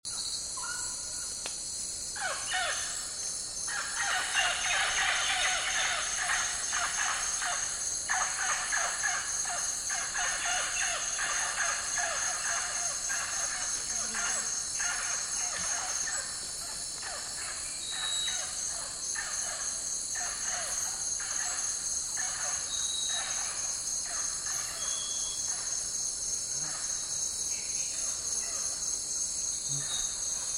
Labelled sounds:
Southern Mealy Amazon (Amazona farinosa)